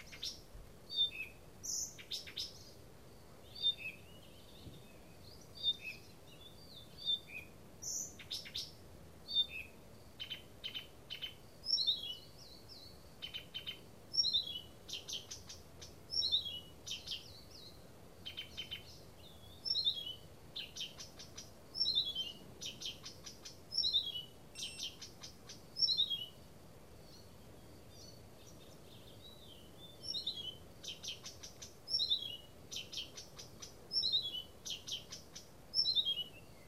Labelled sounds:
Blyth's Reed Warbler (Acrocephalus dumetorum)
- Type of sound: song